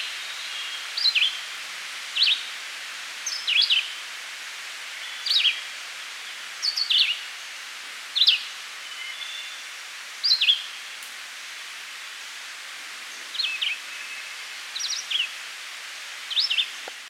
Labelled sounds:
Red-eyed Vireo (Vireo olivaceus)
- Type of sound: song